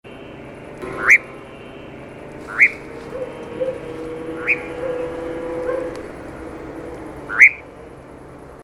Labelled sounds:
European Nightjar (Caprimulgus europaeus)
- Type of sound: flight call
- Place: Cologne, Provincia di Brescia, Lombardia, Italy
- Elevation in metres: 440
- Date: 2016-06-10 21:40